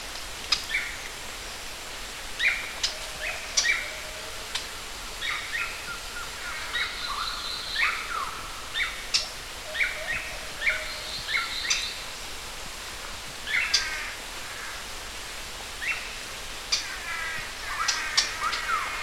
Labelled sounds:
Oustalet's Tyrannulet (Phylloscartes oustaleti)
- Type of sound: call
- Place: Intervales National Park, Sao Paulo, Brazil
- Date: 2004-08-06 08:45
- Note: ID certainty 100%. (Archiv. tape 331 side B track 46 seq. A)